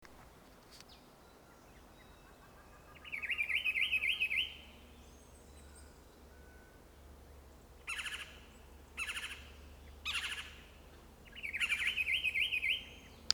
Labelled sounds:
Rufous-browed Peppershrike (Cyclarhis gujanensis)
- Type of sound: song
- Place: Reserva Posada Montana del Quetzal, Baja Verapaz, Guatemala
- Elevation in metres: 1600
- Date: 2015-03-16 06:30